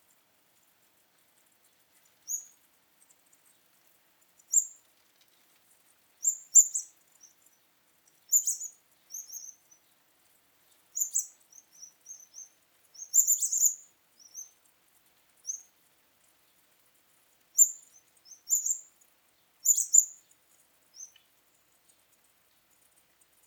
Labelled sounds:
New Holland Honeyeater (Phylidonyris novaehollandiae)
- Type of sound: call